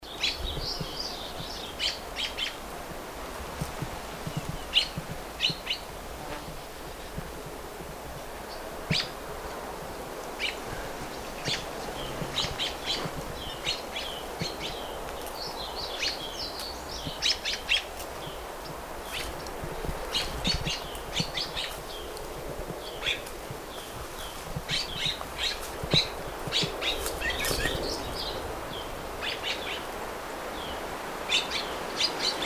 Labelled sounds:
Woodhouse's Scrub Jay (Aphelocoma woodhouseii)
- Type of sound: call
- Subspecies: texana
- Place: Warbler Vista, Balcones Canyonlands NWR, Williamson County, Texas, United States
- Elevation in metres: 360
- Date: 2013-06-27 09:00
- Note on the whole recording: Juvenile bird in brushy, juniper habitat